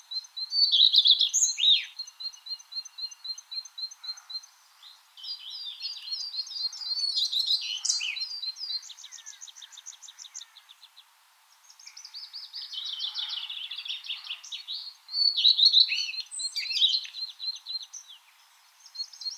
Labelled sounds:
Common Redstart (Phoenicurus phoenicurus)